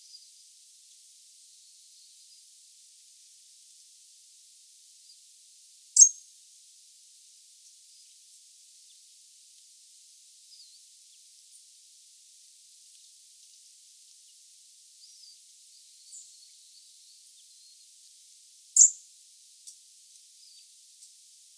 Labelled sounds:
Red Warbler (Cardellina rubra)
- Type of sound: call
- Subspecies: rubra
- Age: juvenile
- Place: Parque las maravillas, Ciudad de México, Mexico
- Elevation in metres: 3000
- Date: 2020-07-25 07:30